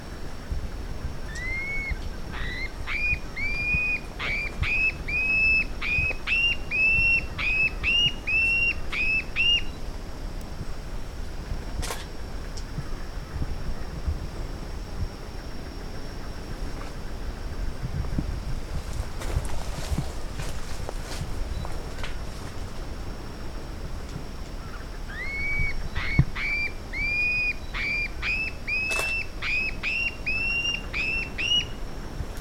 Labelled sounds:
Bronzy Jacamar (Galbula leucogastra)
- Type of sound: song
- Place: Reserva Biologica da Campina, north of Manaus, Brazil
- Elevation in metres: 80
- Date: 2017-01-20 07:00